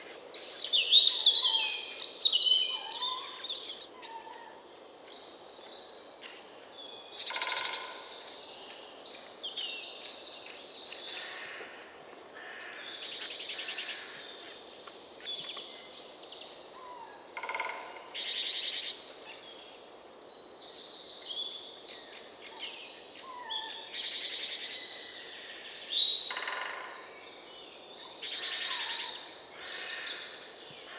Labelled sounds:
Tawny Owl (Strix aluco)
- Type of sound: soft call, song
- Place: Ville-d'Avray, Hauts-de-Seine, Île-de-France, France
- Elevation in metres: 150
- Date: 2020-03-18 07:00